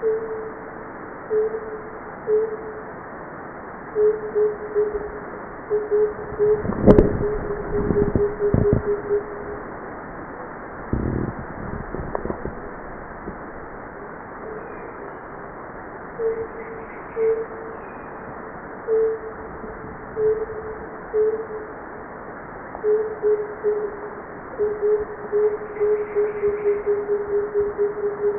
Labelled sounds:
Tambourine Dove (Turtur tympanistria)
- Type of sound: song